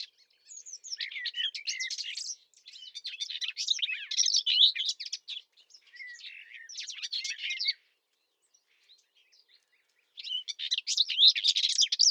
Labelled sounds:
Common Whitethroat (Curruca communis)